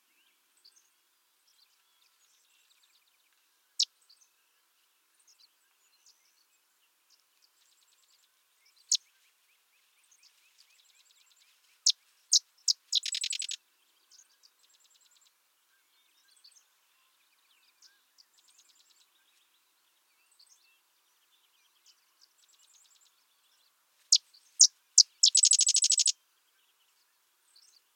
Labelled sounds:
Sedge Wren (Cistothorus stellaris)